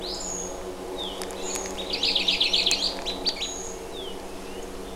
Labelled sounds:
Northern Tufted Flycatcher (Mitrephanes phaeocercus)
- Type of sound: song
- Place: Floripondio road, Volcan de Nieve, Jalisco, Mexico
- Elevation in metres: 2400
- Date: 2002-03-25 09:00
- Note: ID certainty 100%. (Archiv. tape 141 side B track 1 seq. B)